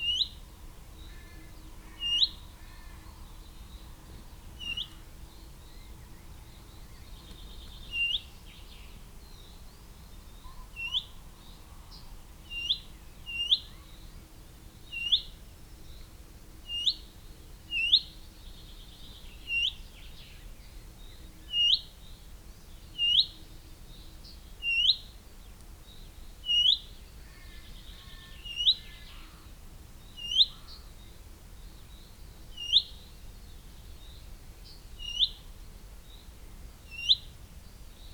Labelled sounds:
Willow Warbler (Phylloscopus trochilus)
- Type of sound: call